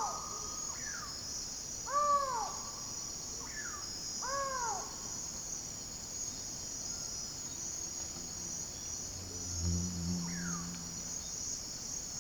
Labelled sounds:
Collared Forest Falcon (Micrastur semitorquatus)
- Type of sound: duet